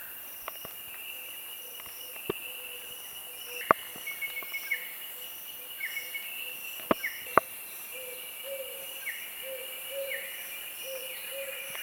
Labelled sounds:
Narina Trogon (Apaloderma narina)
- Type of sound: call
- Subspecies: constantia
- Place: Bobiri Butterfly Reserve, Ghana
- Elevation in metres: 220
- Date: 2018-05-07 08:30
- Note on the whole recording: Single individual calling from about 20 meters away, about 8 meters high in tree, with a second unseen individual occasionally calling from further away